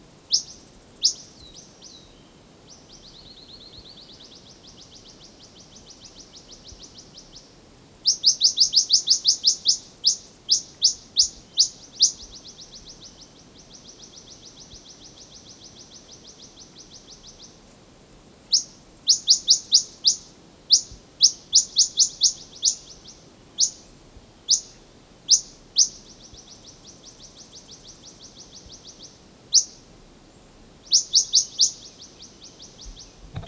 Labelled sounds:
Chinese Leaf Warbler (Phylloscopus yunnanensis)
- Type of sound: song